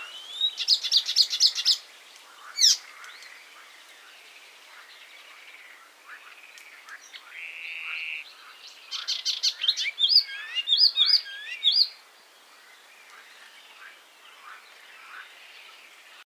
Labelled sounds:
Icterine Warbler (Hippolais icterina)
- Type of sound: song